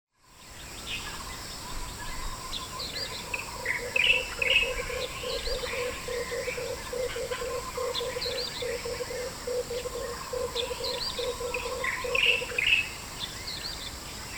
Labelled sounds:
Red Collared Dove (Streptopelia tranquebarica)
- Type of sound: song
- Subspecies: humilis
- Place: Donghe Township, Taitung County, Taiwan
- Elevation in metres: 360
- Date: 2009-05-15 05:20